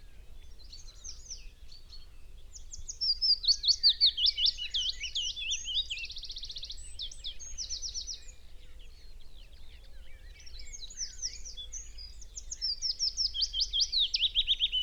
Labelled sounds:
Willow Warbler (Phylloscopus trochilus)
- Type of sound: song